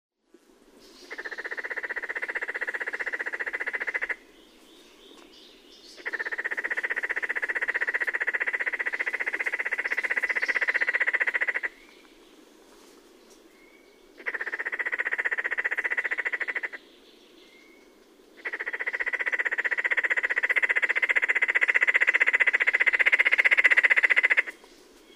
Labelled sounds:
Red-fronted Coua (Coua reynaudii)
- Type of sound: call
- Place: Ranomafana National Park, Fianarantsoa, Madagascar
- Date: 2012-10-21 11:00